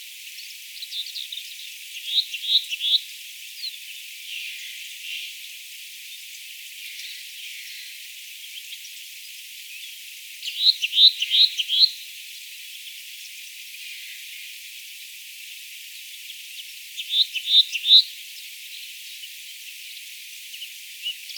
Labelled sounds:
Sombre Tit (Poecile lugubris)
- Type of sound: song